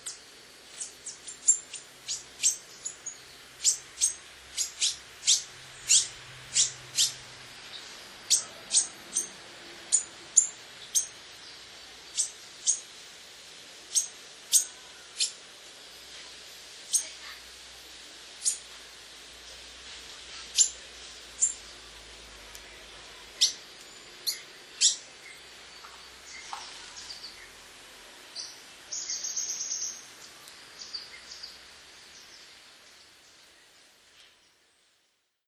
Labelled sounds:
Green-headed Tanager (Tangara seledon)